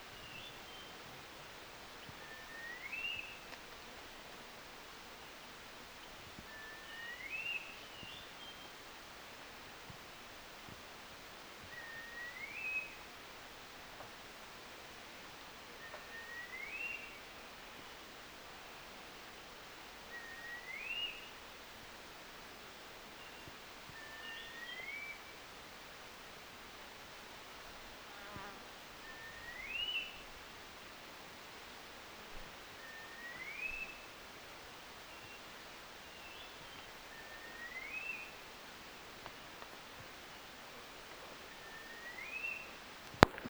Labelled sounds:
Yucatan Flycatcher (Myiarchus yucatanensis)
- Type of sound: call